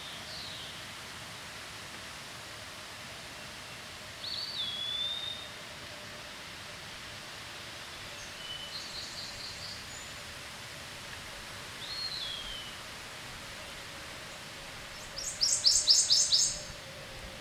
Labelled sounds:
Prothonotary Warbler (Protonotaria citrea)
- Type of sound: song